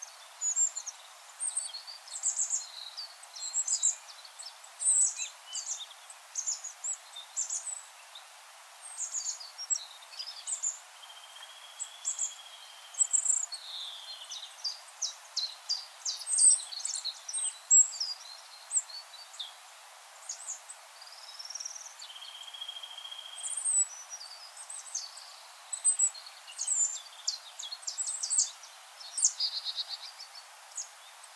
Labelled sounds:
European Robin (Erithacus rubecula)